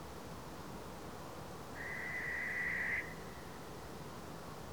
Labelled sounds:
Western Barn Owl (Tyto alba)
- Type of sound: nocturnal flight call
- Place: Hachmühlen, Niedersachsen, Germany
- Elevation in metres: 110
- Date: 2021-02-05 00:02
- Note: no modifications